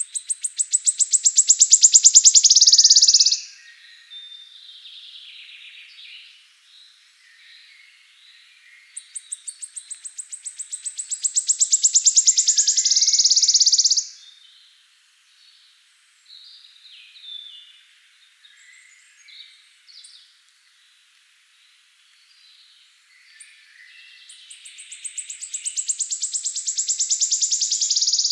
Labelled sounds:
Wood Warbler (Phylloscopus sibilatrix)
- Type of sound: song